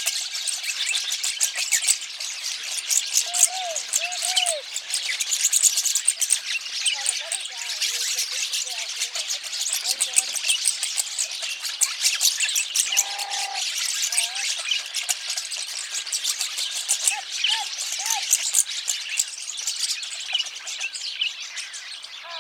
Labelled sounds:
Rosy Starling (Pastor roseus)
- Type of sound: song